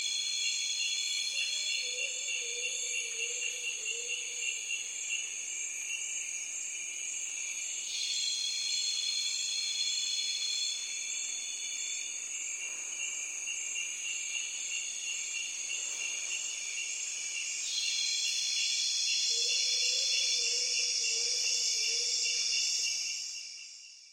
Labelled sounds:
Gabon Coucal (Centropus anselli)
- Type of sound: song
- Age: adult
- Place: Mikongo, Lope, Ogooué-Ivindo, Gabon
- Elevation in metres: 420
- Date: 2024-02-11 18:30